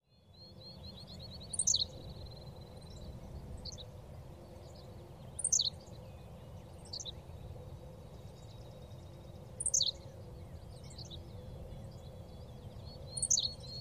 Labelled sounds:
Henslow's Sparrow (Centronyx henslowii)
- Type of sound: song
- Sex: male
- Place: Lynnville-Squaw Creek Mine complex, Warrick County, Indiana, United States
- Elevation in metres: 150
- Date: 2019-04-23 06:00
- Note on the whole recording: Recording unmodified. Singing bird perched atop a small shrub in a weedy meadow. Bird was about 40 feet from recordist